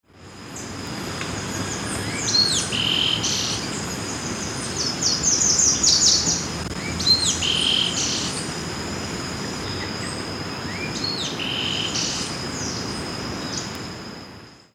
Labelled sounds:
Bronze-green Euphonia (Euphonia mesochrysa)
- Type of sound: call
- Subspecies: mesochrysa
- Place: Napo: 3 km NW Guagua Sumaco, Ecuador
- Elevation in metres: 1260
- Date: 1996-08-26 08:45